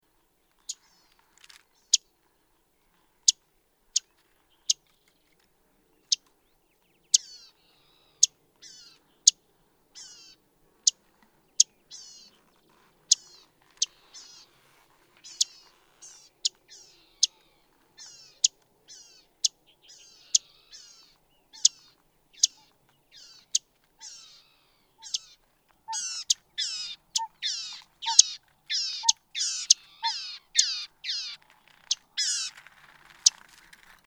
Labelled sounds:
Black-throated Grey Warbler (Setophaga nigrescens)
- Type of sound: call
- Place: Tommy's Draw, Rio Blanco Co., Colorado, United States
- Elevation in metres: 2050
- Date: 2012-05-13 09:30